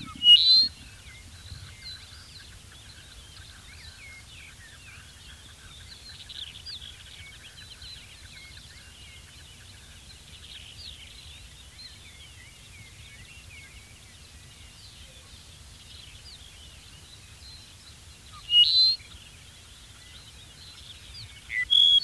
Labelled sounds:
Dupont's Lark (Chersophilus duponti)
- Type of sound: song